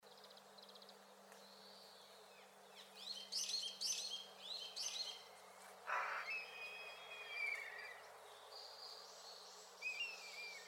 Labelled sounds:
Brown-eared Bulbul (Hypsipetes amaurotis)
- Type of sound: call, flight call, song
- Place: Tsuruoka, Yamagata, Japan
- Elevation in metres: 30
- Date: 2014-06-23 08:30
- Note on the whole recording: A group of 3 or 4 birds were creating a lot of noise in the morning. Location was a semi-forested lake edge between Lakes Oyama Kamiike and Shimoike also known as Tosawa Park listed under IBA